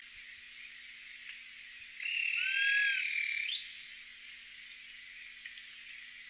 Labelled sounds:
Rufous-headed Pygmy Tyrant (Pseudotriccus ruficeps)
- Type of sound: song
- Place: Carpish Tunnel, Huánuco, Peru
- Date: 2008-07-31 11:00
- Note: ID certainty 100%. (Archiv. tape 534 side A track 140 seq. B)